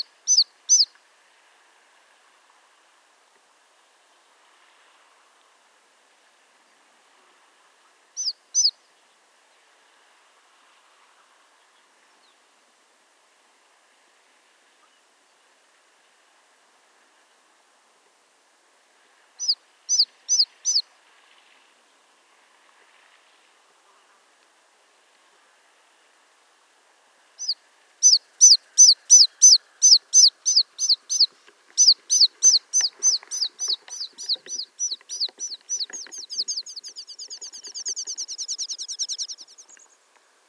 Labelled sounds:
Water Pipit (Anthus spinoletta)
- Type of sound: subsong
- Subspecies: blakistoni
- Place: Road to Yi Hao Bing Chuan (No. 1 Glacier), Xinjiang, China
- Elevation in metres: 3500
- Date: 2018-05-22 00:00